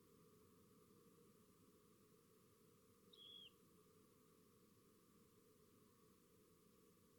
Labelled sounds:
Dunlin (Calidris alpina)
- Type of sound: nocturnal flight call
- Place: Ireland, Bunmahon, County Waterford
- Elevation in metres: 10
- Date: 2020-05-08 03:00